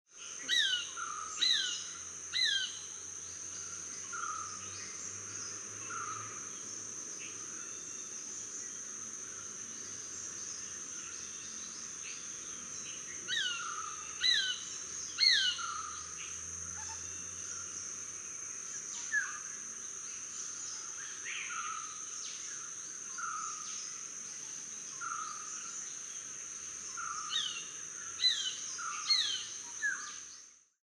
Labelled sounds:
Shikra (Accipiter badius)
- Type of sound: call
- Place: Kitulgala village area, Sri Lanka
- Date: 2016-03-21 8:00